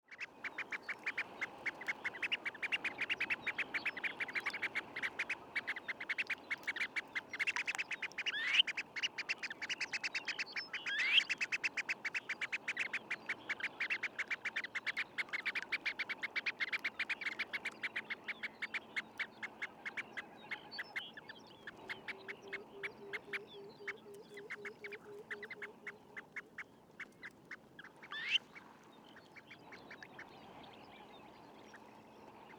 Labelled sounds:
Red Phalarope (Phalaropus fulicarius)
- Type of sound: call, song
- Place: Barrow, North Slope Borough, Alaska, United States
- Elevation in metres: 0
- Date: 2017-06-14 08:42